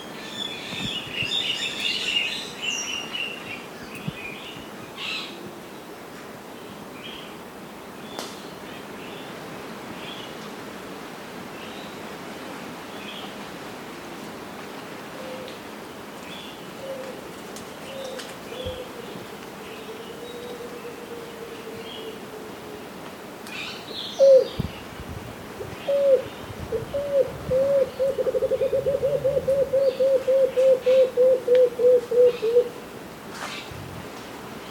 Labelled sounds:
Mariana Fruit Dove (Ptilinopus roseicapilla)
- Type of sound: song